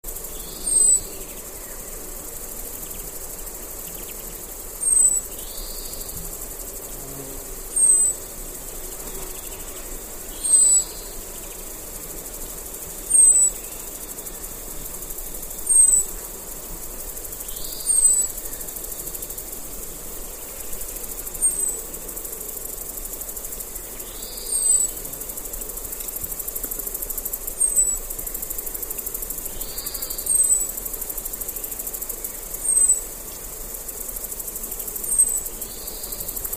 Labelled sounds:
Cirl Bunting (Emberiza cirlus)
- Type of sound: alarm call
- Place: Bocchigliero, Cosenza, Calabria, Italy
- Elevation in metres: 950
- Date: 2015-07-12 09:30